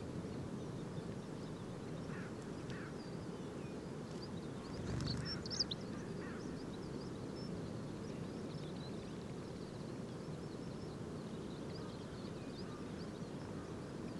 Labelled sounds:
Dunnock (Prunella modularis)
- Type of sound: song